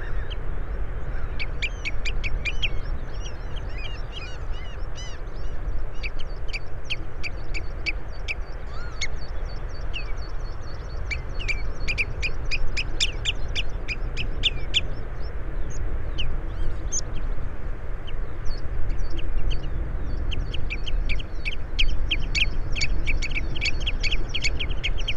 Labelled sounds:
Common Redshank (Tringa totanus)
- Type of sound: alarm call